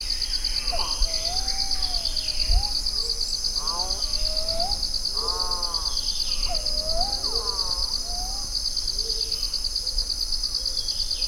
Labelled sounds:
Flores Green Pigeon (Treron floris)
- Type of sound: song
- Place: Kisol, Indonesia
- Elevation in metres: 160
- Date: 2016-10-27 06:30